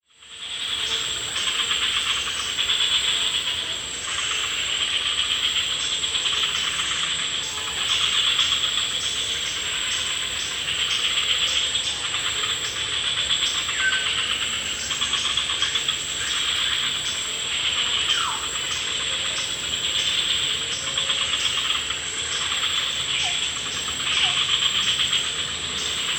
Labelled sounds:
Nicobar Island Frog (Hylarana nicobariensis)
- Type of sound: advertisement call
- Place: Sandakan, Sandakan, Sabah, Malaysia
- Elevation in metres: 10
- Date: 2011-11-18 16:00